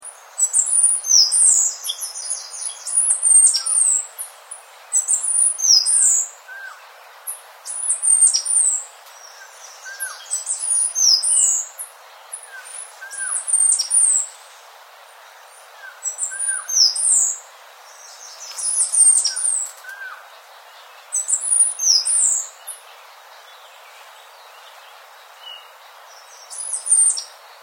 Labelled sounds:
White-browed Brushfinch (Arremon torquatus)
- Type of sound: song
- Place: Cotapata, down in the valley, La Paz, Bolivia
- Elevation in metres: 1800
- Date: 1997-09-11 18:15
- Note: At 1890 m